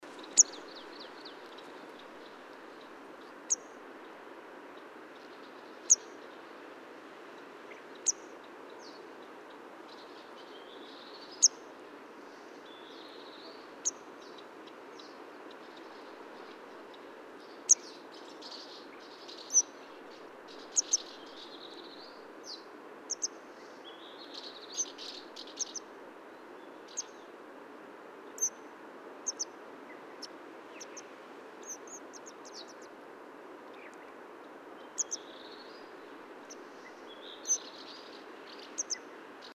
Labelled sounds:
Grey Wagtail (Motacilla cinerea)
- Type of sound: call
- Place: near Uliastai, Mongolia
- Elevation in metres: 2560
- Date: 2013-05-29 07:05